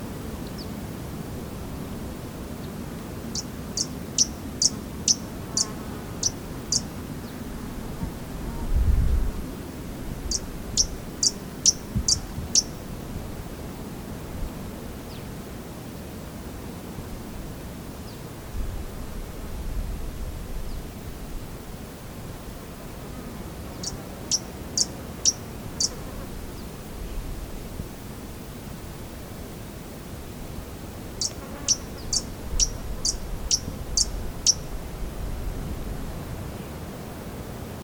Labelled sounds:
Sparkling Violetear (Colibri coruscans)
- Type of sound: song